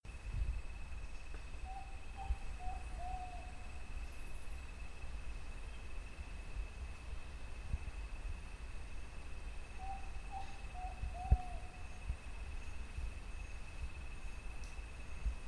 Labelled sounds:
Short-billed Pigeon (Patagioenas nigrirostris)
- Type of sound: song
- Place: La Selva Biological Station, Costa Rica
- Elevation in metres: 60
- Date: 2019-02-21 07:30